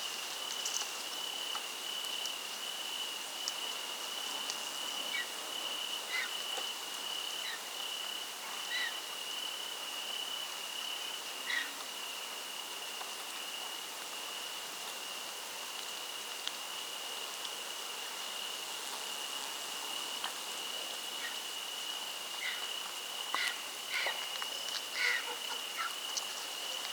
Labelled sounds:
Griffon Vulture (Gyps fulvus)
- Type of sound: call